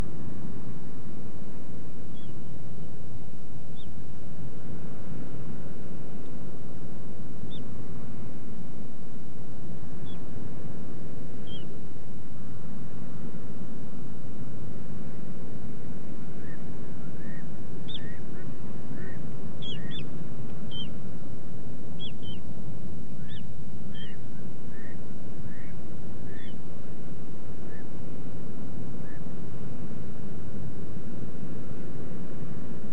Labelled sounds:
Little Ringed Plover (Charadrius dubius)
- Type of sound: nocturnal flight call
- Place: Carne, Wexford, County Wexford, Ireland
- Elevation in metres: 0
- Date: 2022-07-28 04:30